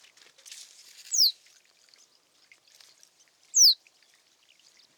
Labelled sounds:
Common Reed Bunting (Emberiza schoeniclus)
- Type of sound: call
- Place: Mas Chauvet / ISTRES, France
- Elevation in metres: 30
- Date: 2021-11-21 10:00